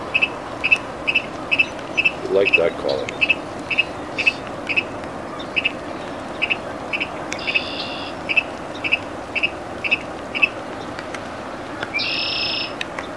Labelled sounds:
Virginia Rail (Rallus limicola)
- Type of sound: call
- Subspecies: limicola
- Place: Middletown, Newport County, Rhode Island, United States
- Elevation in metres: 5
- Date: 2016-04-02 08:30
- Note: Recorded with Canon EOS Rebel T3i built-in mic. Amplified and noise-removed using Audacity. Habitat: Edge of extensive phragmites and cattail vegetation. Near coast. Behavior: Skulking in vegetation, calling. Occasionally would pop out in between reed beds. Conditions: Light rain, ~40F, overcast, slight wind from south